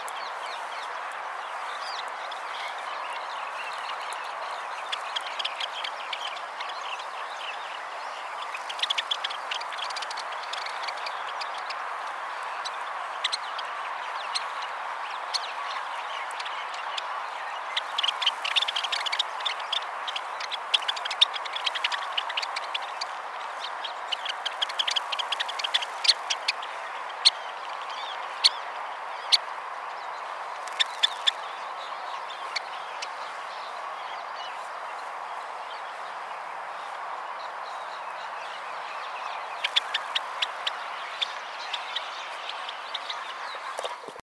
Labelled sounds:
Java Sparrow (Padda oryzivora)
- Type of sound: call